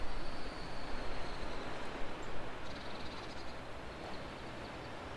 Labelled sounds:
Alpine Swift (Tachymarptis melba)
- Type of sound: song
- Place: Baix Empordà (near Begur), Girona, Catalunya, Spain
- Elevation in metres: 90
- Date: 2020-07-05 11:30